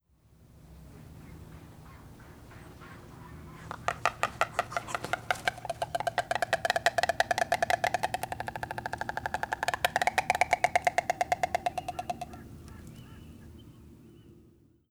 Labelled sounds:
White Stork (Ciconia ciconia)
- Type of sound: call, duet
- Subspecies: ciconia
- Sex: male
- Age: adult, nestling
- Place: Novovolodymyrivka, Yelanets'kyi district, Mykolaivs'ka oblast, Ukraine
- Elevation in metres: 80
- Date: 2023-07-17 07:36
- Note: Аисты